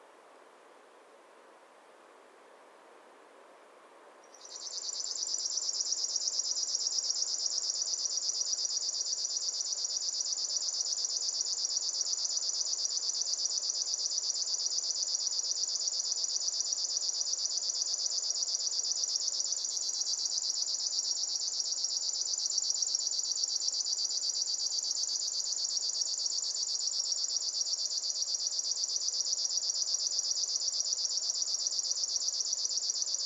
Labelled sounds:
River Warbler (Locustella fluviatilis)
- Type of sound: song
- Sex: male
- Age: adult
- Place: Gmina Podegrodzie (near Podegrodzie), nowosądecki, Małopolskie, Poland
- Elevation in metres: 300
- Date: 2022-05-21 19:30
- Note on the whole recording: Raw voice